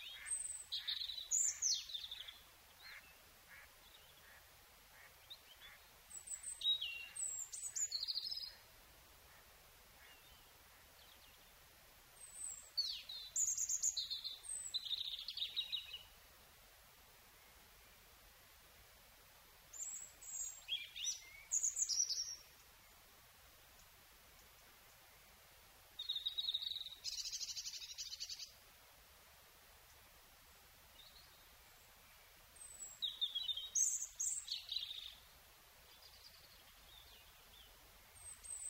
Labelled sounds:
European Robin (Erithacus rubecula)
- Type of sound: song